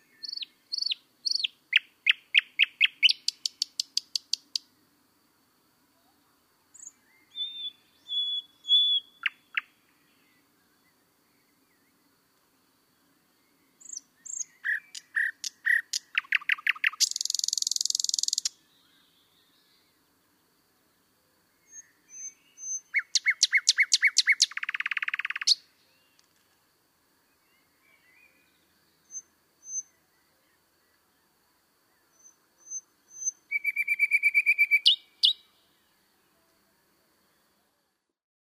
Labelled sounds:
Thrush Nightingale (Luscinia luscinia)
- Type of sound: song